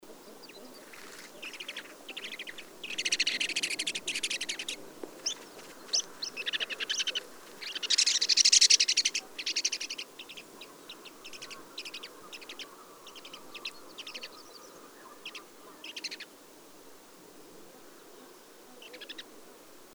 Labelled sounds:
Water Pipit (Anthus spinoletta)
- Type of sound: agonistic call
- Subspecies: blakistoni
- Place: Bayankhongorijn Khukh Nuur, Mongolia
- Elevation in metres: 3100
- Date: 2013-05-31 06:09